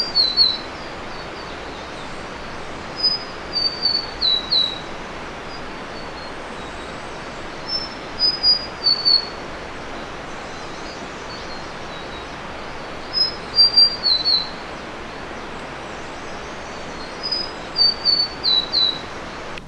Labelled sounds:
Large-billed Leaf Warbler (Phylloscopus magnirostris)
- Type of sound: song